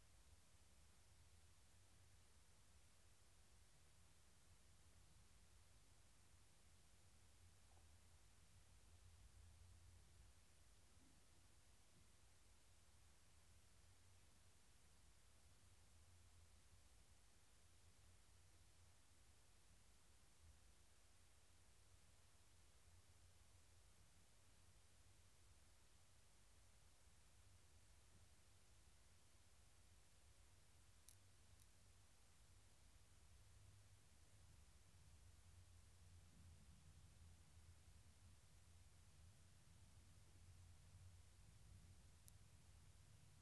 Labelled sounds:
Large Marsh Grasshopper (Stethophyma grossum)
- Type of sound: calling song